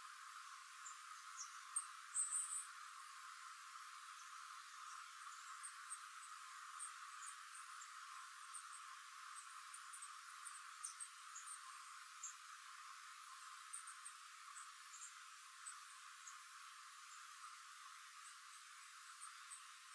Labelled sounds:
Long-tailed Tit (Aegithalos caudatus)
- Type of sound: call